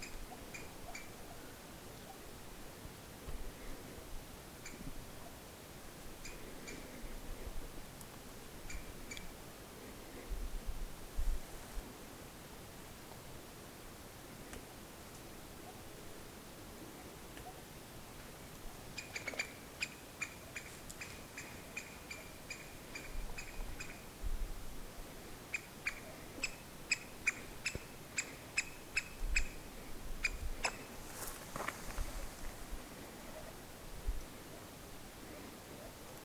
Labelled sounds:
Himalayan Woodpecker (Dendrocopos himalayensis)
- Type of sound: call